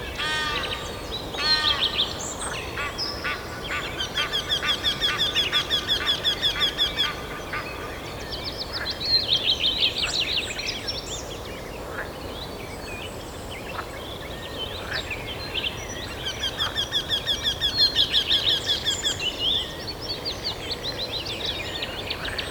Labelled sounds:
Eurasian Wryneck (Jynx torquilla)
- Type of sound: song